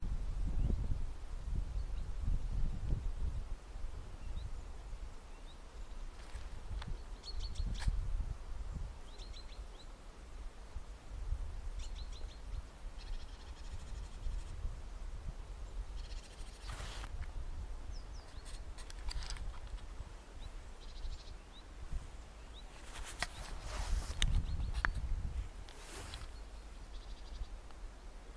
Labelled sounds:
Great Tit (Parus major)
- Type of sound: call
- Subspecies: major
- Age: adult
- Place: Gmina Kęty (near Kęty), Powiat oświęcimski, Małopolskie, Poland
- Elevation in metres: 280
- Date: 2022-01-22 14:40